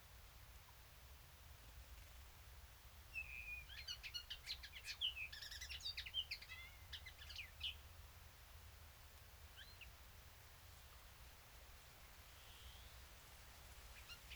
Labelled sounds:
Common Linnet (Linaria cannabina)
- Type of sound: song